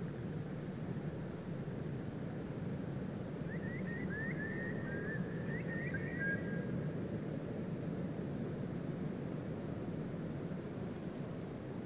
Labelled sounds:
Redwing (Turdus iliacus)
- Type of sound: nocturnal flight call